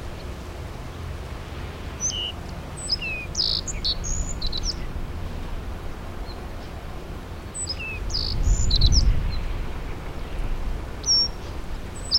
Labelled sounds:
Black-faced Bunting (Emberiza spodocephala)
- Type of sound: call